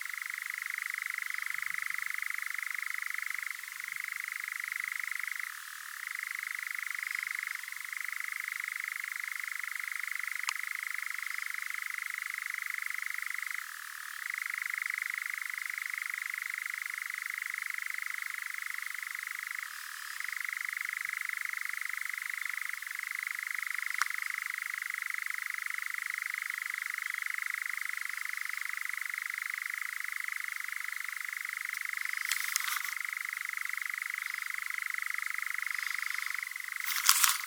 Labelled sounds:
European Nightjar (Caprimulgus europaeus)
- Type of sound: song